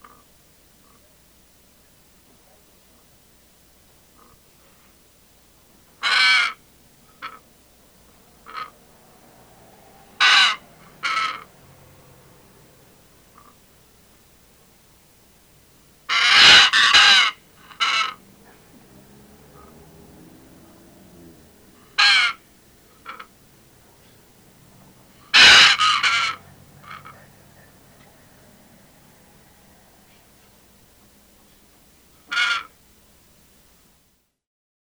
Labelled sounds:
Pesquet's Parrot (Psittrichas fulgidus)